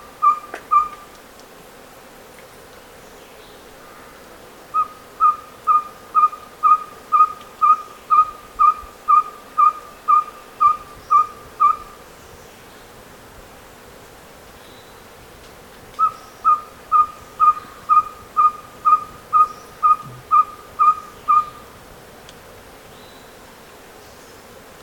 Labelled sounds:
Ferruginous Pygmy Owl (Glaucidium brasilianum)
- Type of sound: song